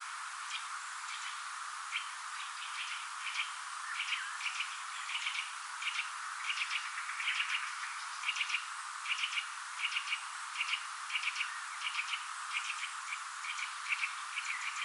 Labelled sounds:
Eurasian Nuthatch (Sitta europaea)
- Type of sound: alarm call
- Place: Siebentischwald, Augsburg, Bavarian Swabia, Bavaria, Germany
- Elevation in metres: 500
- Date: 2014-10-18 11:00
- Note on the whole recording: in a "river-side--aerea" in mixed forest -- sound was trapped Eurasian Siskin is 'song'